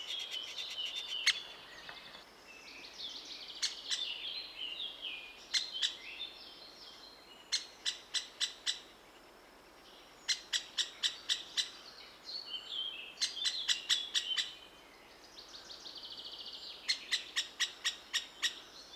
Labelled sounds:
Middle Spotted Woodpecker (Dendrocoptes medius)